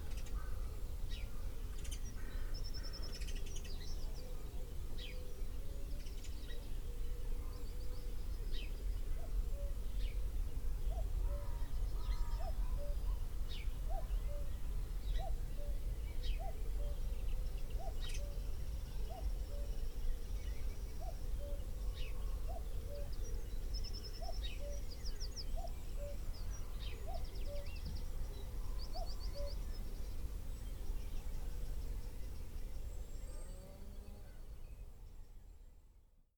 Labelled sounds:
Common Cuckoo (Cuculus canorus)
- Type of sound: call